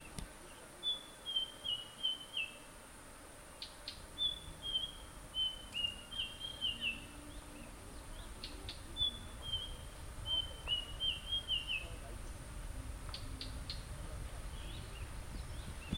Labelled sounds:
Pale Blue Flycatcher (Cyornis unicolor)
- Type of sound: song
- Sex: male
- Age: adult
- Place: latpanchar, Darjeeling, West Bengal, India
- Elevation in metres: 1100
- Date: 2022-03-26 11:00